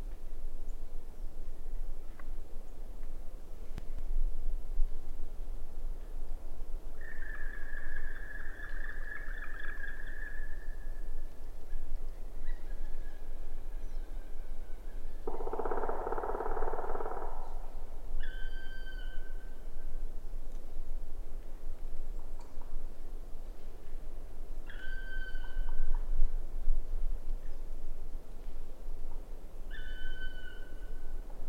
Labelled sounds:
Black Woodpecker (Dryocopus martius)